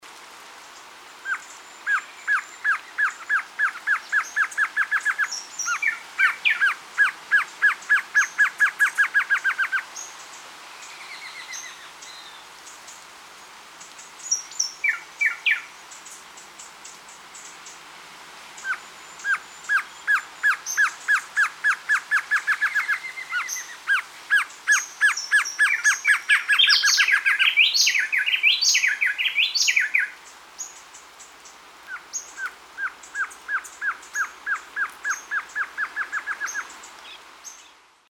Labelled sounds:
Glossy Antshrike (Sakesphorus luctuosus)
- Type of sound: Song
- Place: Brazil Santarém, Pará, Brazil
- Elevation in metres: 7
- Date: 2000-11-28 09:02